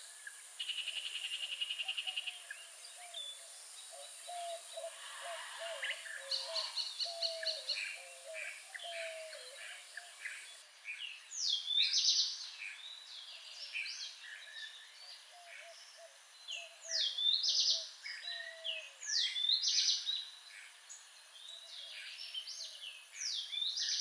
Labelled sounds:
Happy Wren (Pheugopedius felix)
- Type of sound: song
- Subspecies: sonorae
- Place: Presa Chiculi, Rio Yaqui, Sonora, Mexico
- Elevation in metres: 40
- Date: 2018-07-18 09:46